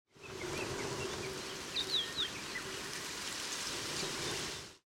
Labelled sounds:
Pine Grosbeak (Pinicola enucleator)
- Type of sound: flight call
- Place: Rausu pass, Hokkaido, Japan
- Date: 2015-06-04 7:30